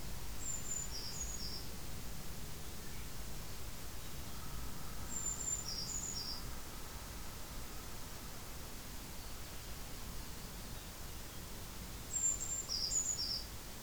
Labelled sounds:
Eurasian Blue Tit (Cyanistes caeruleus)
- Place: Cuenca Alta del Manzanares (near Soto del Real), Madrid, Comunidad de Madrid, Spain
- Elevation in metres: 950
- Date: 2023-06-05 06:00